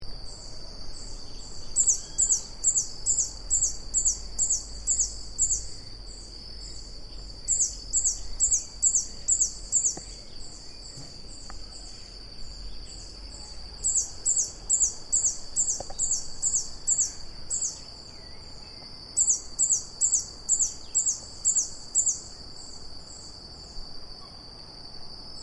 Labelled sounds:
White-chinned Sapphire (Chlorestes cyanus)
- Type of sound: song
- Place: Reserva Ecológica de Guapi Açu (REGUA), RJ, Brazil
- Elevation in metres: 30
- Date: 2011-11-15 07:31
- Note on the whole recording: Natural song from a bird perched 4m up on a small branch overhanging the trail. Recorded from the footpath near the wetland ponds